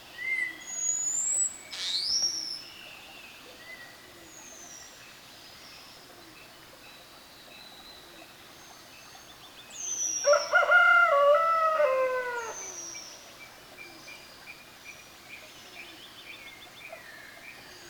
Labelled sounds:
Taiwan Whistling Thrush (Myophonus insularis)
- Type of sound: song